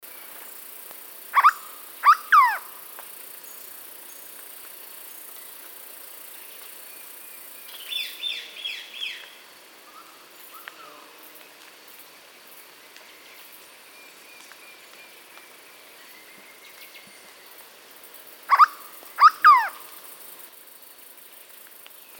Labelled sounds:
Hooded Berryeater (Carpornis cucullata)
- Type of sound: song
- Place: Intervales State Park. Carmo road, Brazil
- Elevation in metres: 900
- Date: 2004-04-07 06:25